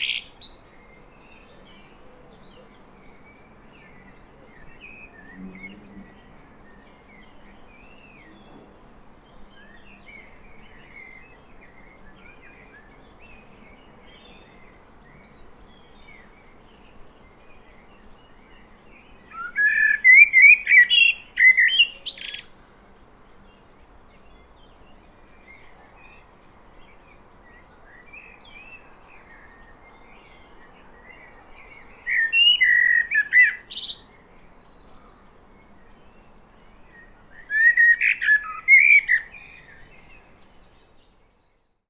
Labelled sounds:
Common Blackbird (Turdus merula)
- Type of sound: song